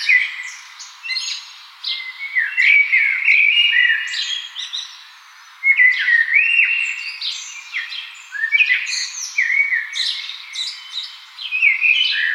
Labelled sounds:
Common Blackbird (Turdus merula)
- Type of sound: song